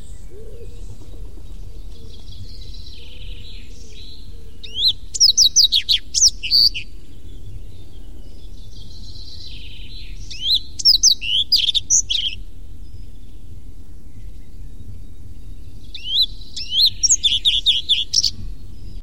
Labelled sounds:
Common Redstart (Phoenicurus phoenicurus)
- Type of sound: song